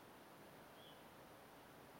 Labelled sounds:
Little Ringed Plover (Charadrius dubius)
- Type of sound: nocturnal flight call
- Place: Dunkerque, Nord, Hauts-de-France, France
- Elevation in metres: 10
- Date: 2020-04-23 23:25